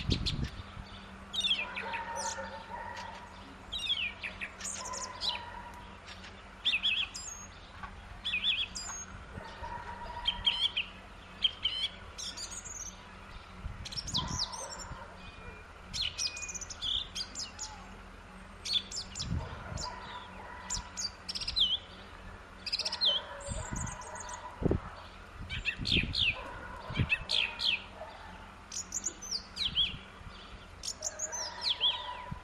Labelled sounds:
Song Thrush (Turdus philomelos)
- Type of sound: song